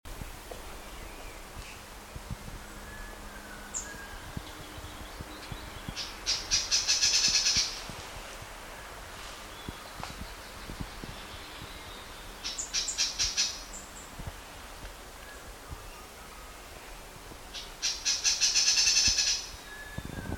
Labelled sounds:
Lineated Foliage-gleaner (Syndactyla subalaris)